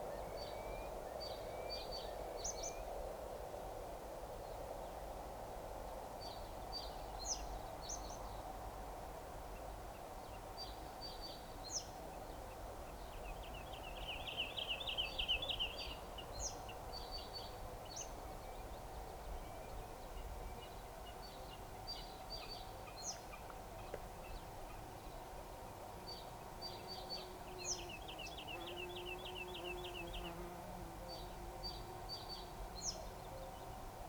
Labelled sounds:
Common Reed Bunting (Emberiza schoeniclus)
- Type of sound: song